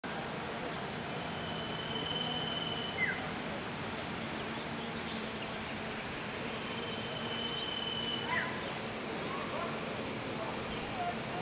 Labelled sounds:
Common Iora (Aegithina tiphia)
- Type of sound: song
- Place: Ungaran Timur, Semarang, Jawa Tengah, Indonesia
- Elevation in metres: 200
- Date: 2017-03-05 11:00